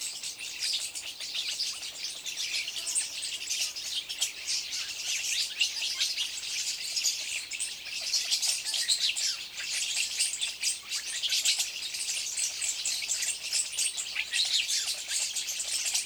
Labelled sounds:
Rosy Starling (Pastor roseus)